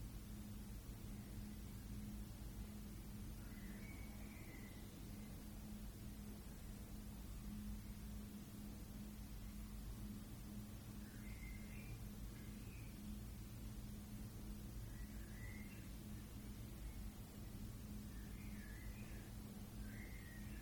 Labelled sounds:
Common Blackbird (Turdus merula)
- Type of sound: song